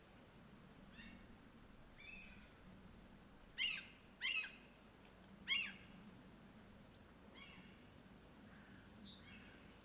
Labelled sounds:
Common Gull (Larus canus)
- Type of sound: flight call
- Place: Kinloch, Isle of Rum, Scotland, United Kingdom
- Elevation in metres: 10
- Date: 2021-04-13 06:39